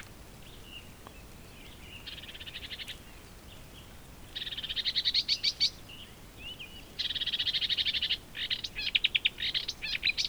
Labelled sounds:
Marsh Warbler (Acrocephalus palustris)
- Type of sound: dawn song